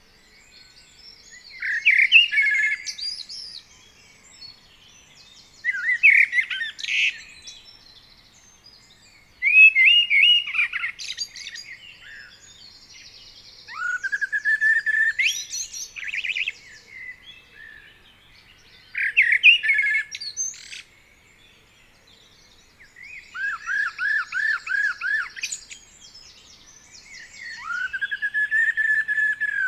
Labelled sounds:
Common Blackbird (Turdus merula)